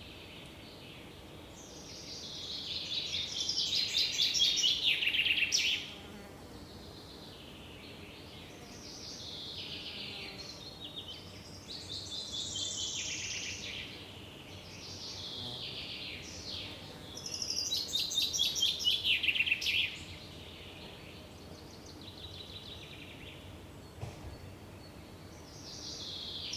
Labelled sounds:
Common Chaffinch (Fringilla coelebs)
- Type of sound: song